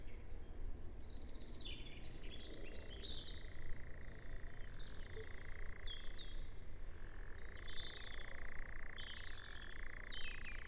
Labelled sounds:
European Nightjar (Caprimulgus europaeus)
- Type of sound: song
- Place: Bernissart, Hainaut, Wallonie, Belgium
- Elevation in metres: 20
- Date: 2020-05-30 22:15